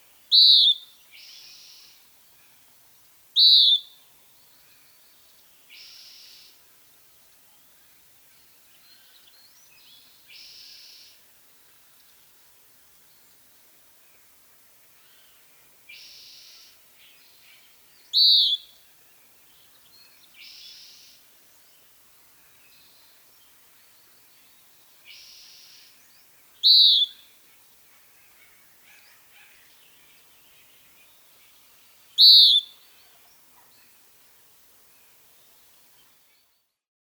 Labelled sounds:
Western Wood Pewee (Contopus sordidulus)
- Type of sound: call